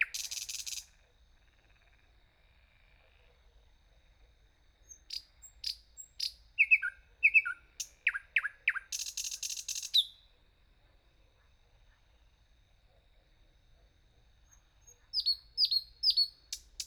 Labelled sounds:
Thrush Nightingale (Luscinia luscinia)
- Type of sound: song